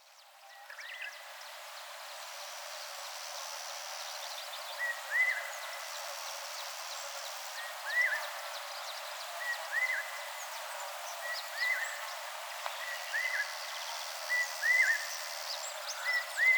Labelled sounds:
Chinese Bush Warbler (Locustella tacsanowskia)
- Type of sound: song
- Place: Da'anshan, Beijing, Beijing Shi, China
- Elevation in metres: 650
- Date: 2023-06-01 7:41